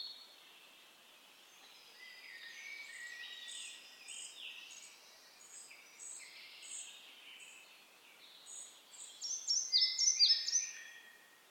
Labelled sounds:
Red-breasted Flycatcher (Ficedula parva)
- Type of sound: song